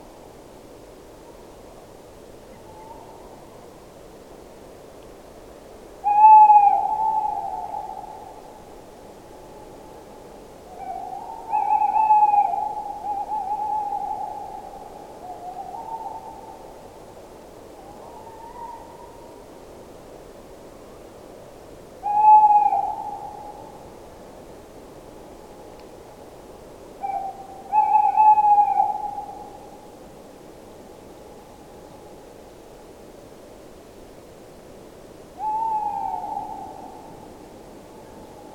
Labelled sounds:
Tawny Owl (Strix aluco)